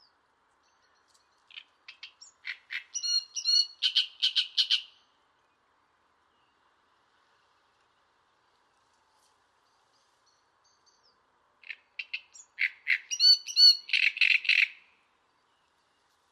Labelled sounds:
Great Reed Warbler (Acrocephalus arundinaceus)
- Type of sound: song